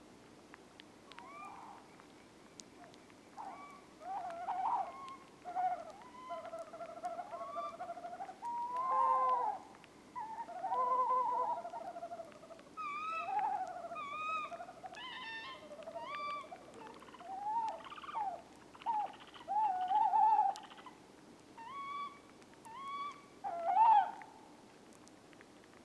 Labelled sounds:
Tawny Owl (Strix aluco)
- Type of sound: aberrant, call, song
- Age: adult
- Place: Jullouville, Manche, Normandie, France
- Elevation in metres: 110
- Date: 2024-04-08 02:00